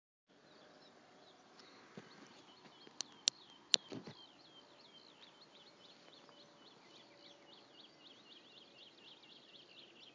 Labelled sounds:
Woodlark (Lullula arborea)
- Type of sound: song
- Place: Marsac, Charente, Poitou-Charentes, France
- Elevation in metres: 80
- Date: 2015-06-28 20:00
- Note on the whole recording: The recording was not altered by any means. The song was observed in farmland with surrounding wooded area. The birds were not seen. The song typically started off with slow fluting which then accelerates in crescendo, while dropping in pitch. Some elements sound like they could be nightingales, but they are obviously not. I have noticed this song particularly in the evenings, not really in the mornings.... Any help in identifying this species greatly appreciated... Thanks, Damiano